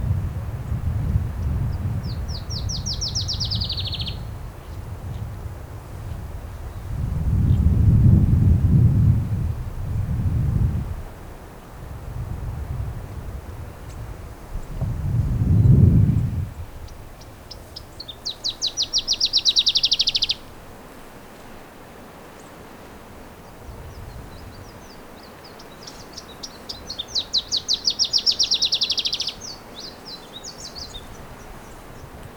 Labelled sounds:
Black-crested Warbler (Myiothlypis nigrocristata)
- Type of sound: song
- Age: adult
- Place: Rincón del oso reserve, Vereda Pantano de Arce, Subachoque, Cundinamarca, Colombia
- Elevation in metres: 3200
- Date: 2019-05-04 11:06